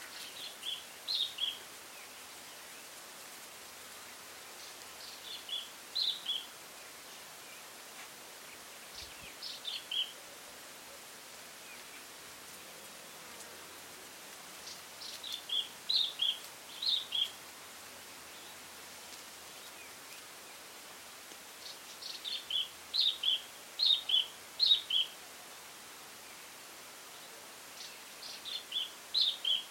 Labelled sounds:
Long-billed Crombec (Sylvietta rufescens)
- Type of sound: call